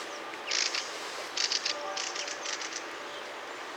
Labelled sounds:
Fieldfare (Turdus pilaris)
- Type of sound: alarm call
- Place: Herblay, Val-d'Oise, Île-de-France, France
- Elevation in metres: 20
- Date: 2020-11-29 08:00